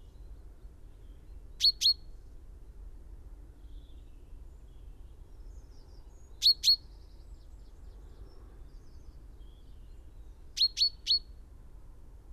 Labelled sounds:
Common Chaffinch (Fringilla coelebs)
- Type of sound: call